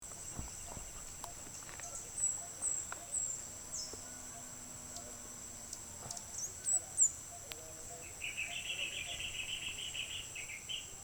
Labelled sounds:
Red-keeled Flowerpecker (Dicaeum australe)
- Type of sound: song
- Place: Mindanao; Zamboanga, Pasonanca Watershed Reserve, Japa, Philippines
- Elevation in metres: 550
- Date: 2009-12-12